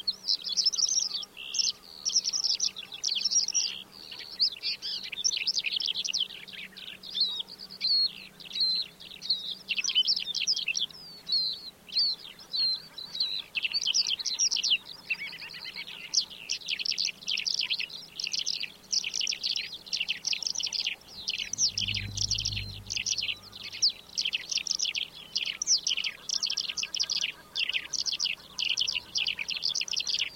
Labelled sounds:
Asian Short-toed Lark (Alaudala cheleensis)
- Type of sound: song